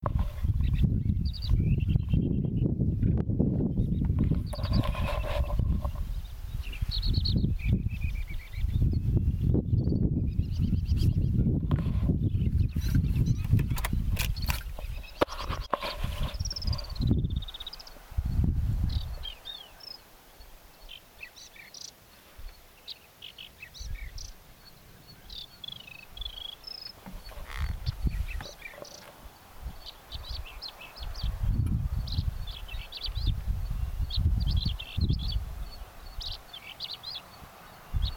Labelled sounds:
Melodious Lark (Mirafra cheniana)
- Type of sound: call
- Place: grassland along Jagersfontein rd, Bloemfontein, Free State, South Africa
- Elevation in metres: 1400
- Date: 2019-03-16 07:00
- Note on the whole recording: Imitates several birds